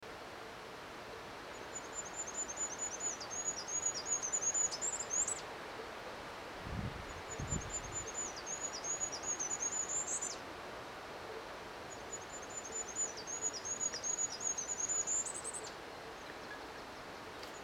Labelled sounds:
Goldcrest (Regulus regulus)
- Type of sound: song
- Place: La Cerdanya (near Meranges), Girona, Catalunya, Spain
- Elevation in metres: 2300
- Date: 2016-06-19 13:00